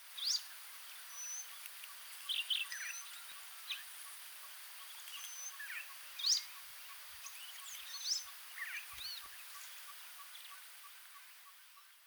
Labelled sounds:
Pygmy Sunbird (Hedydipna platura)
- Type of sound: call
- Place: Thiewoune, Kédougou, Senegal
- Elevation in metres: 380
- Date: 2018-02-28 18:00